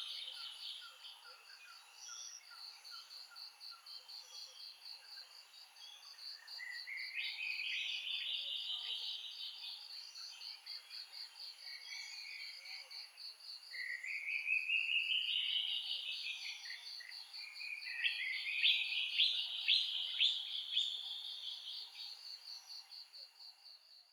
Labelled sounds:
Square-tailed Drongo-Cuckoo (Surniculus lugubris)
- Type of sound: song